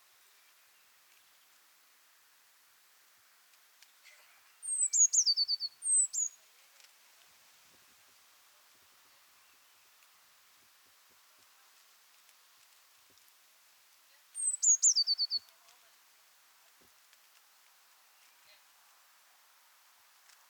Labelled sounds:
Eurasian Blue Tit (Cyanistes caeruleus)